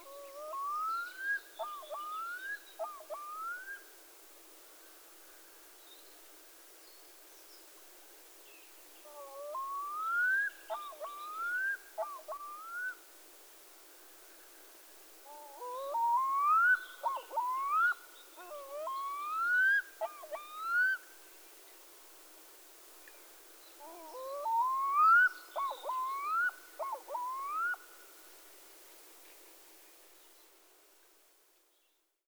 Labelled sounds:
Black-throated Loon (Gavia arctica)
- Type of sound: song